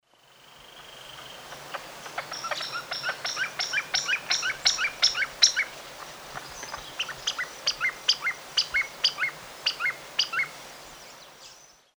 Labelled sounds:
Groove-billed Ani (Crotophaga sulcirostris)
- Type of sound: call
- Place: Loja: 2 km SW Catamayo (La Toma), Ecuador
- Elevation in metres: 1530